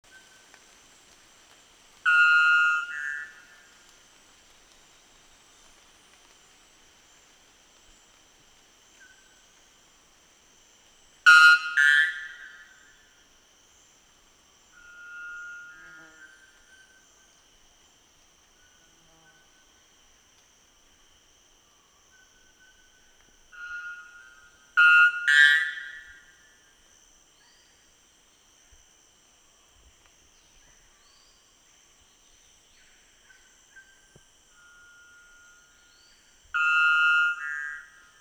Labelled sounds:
White Bellbird (Procnias albus)
- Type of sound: song
- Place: Bagre, State of Pará, Brazil
- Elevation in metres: 20
- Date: 2015-06-22 09:30
- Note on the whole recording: A lek, in terra firme forest